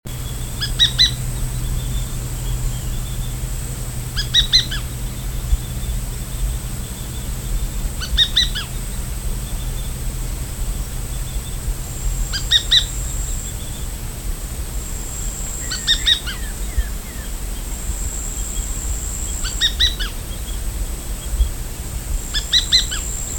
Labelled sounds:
White-whiskered Spinetail (Synallaxis candei)
- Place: Sin descripcion del lugar de colecta-Córdoba, Colombia
- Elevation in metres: 120
- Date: 1996-08-16